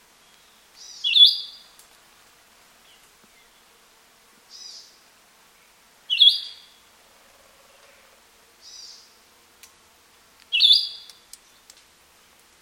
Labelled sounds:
Akiapolaau (Hemignathus wilsoni)
- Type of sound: alarm call
- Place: Pu'u O'o trail, E slope Mauna Kea, Hawai'i (Big Is), HA, United States
- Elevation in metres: 1800
- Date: 2017-08-15 11:05
- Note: Lots of Iiwi in the vicinity. Also a similarly sized darker bird. Sony PCM-M10 internal microphones with Reinhardt windscreen